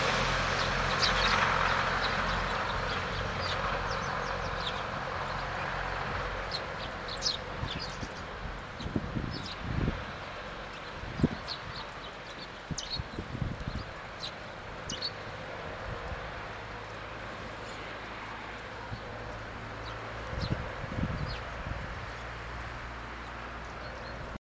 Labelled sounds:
House Sparrow (Passer domesticus)
- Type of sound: call